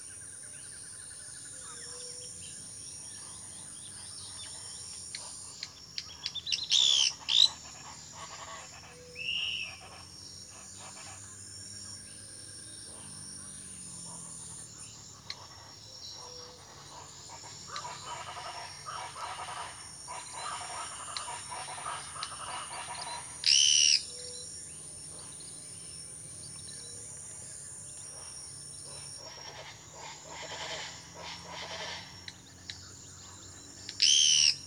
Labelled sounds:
Pale-eyed Pygmy Tyrant (Atalotriccus pilaris)
- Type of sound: song